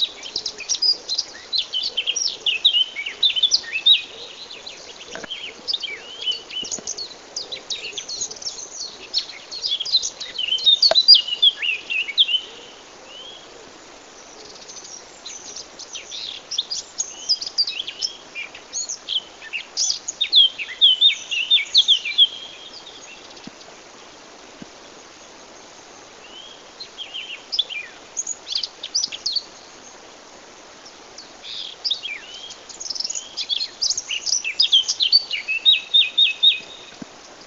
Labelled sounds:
Eurasian Blackcap (Sylvia atricapilla)
- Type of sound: song